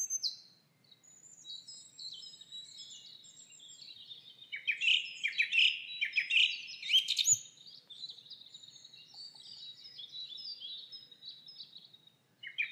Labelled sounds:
Song Thrush (Turdus philomelos)
- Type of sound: song